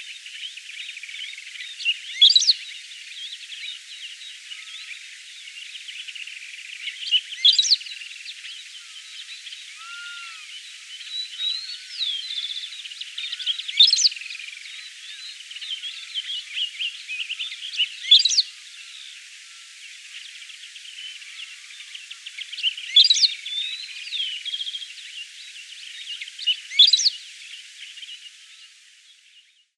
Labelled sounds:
Pampa Finch (Embernagra platensis)
- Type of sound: song